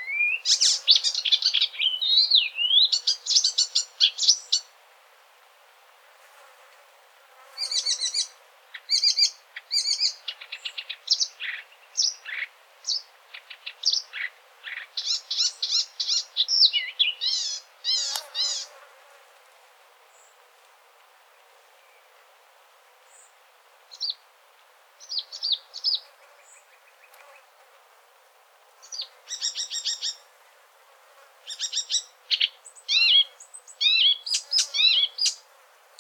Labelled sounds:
Icterine Warbler (Hippolais icterina)
- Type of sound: song